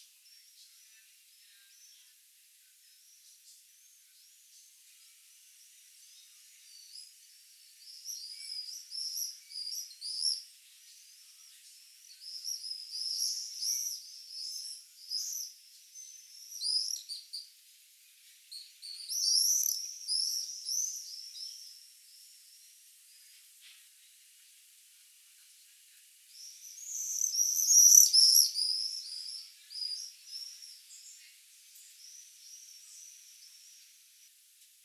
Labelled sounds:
Common Swift (Apus apus)
- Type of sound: song